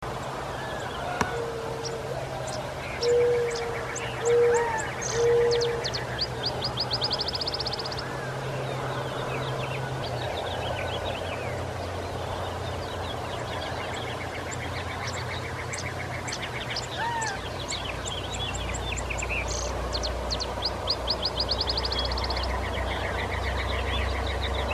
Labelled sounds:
Botteri's Sparrow (Peucaea botterii)
- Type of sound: song
- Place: Hereford, Cochise County, Arizona, United States
- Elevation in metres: 1500
- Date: 2015-05-09 06:00